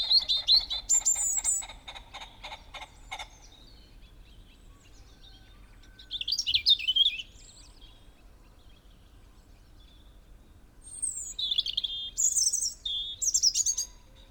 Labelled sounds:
European Robin (Erithacus rubecula)
- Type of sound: song